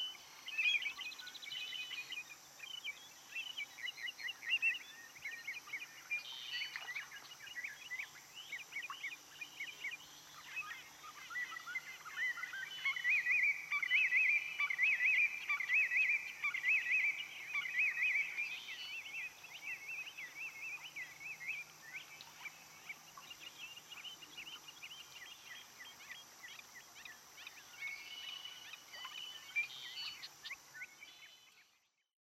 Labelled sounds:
Willet (Tringa semipalmata)
- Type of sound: call